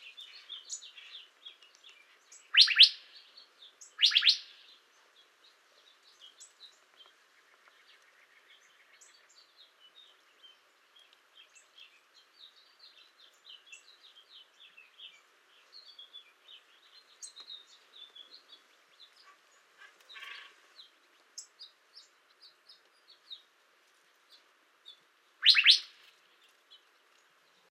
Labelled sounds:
Curve-billed Thrasher (Toxostoma curvirostre)